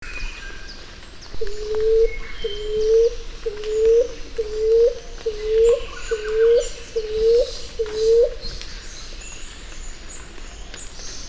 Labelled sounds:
Pacific Emerald Dove (Chalcophaps longirostris)
- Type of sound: song
- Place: Kingfisher Park, Julatten Atherton Tableland Qld, Australia
- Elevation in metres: 420
- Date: 2011-11-09 05:30